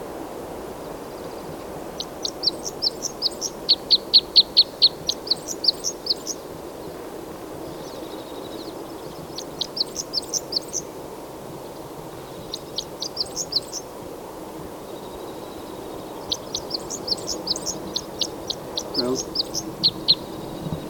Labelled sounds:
Red Crossbill (Loxia curvirostra)
- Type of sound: flight call